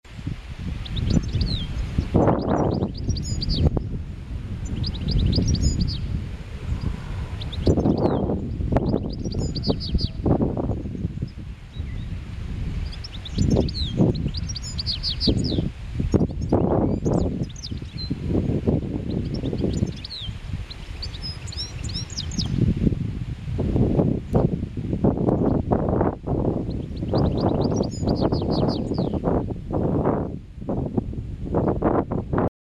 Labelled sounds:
European Goldfinch (Carduelis carduelis)
- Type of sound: song
- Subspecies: carduelis
- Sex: male
- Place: Toky, Pidvolochys'kyi district, Ternopil's'ka oblast, Ukraine
- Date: 2013-07-26